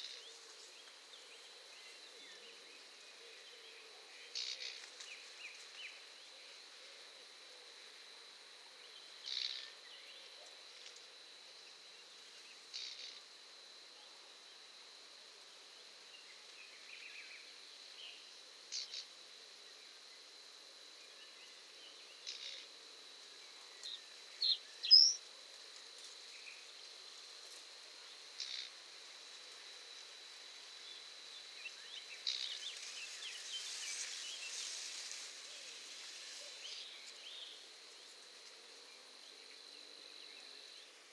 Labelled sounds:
Marsh Warbler (Acrocephalus palustris)
- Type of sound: call